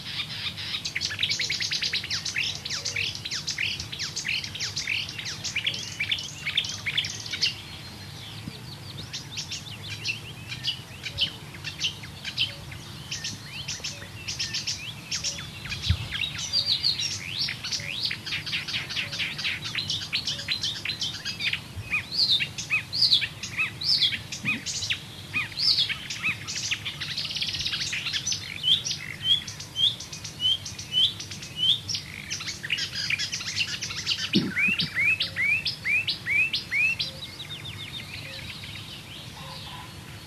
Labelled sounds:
Marsh Warbler (Acrocephalus palustris)
- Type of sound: song